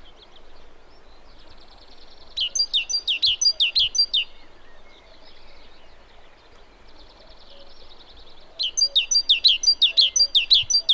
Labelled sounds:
Great Tit (Parus major)
- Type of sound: song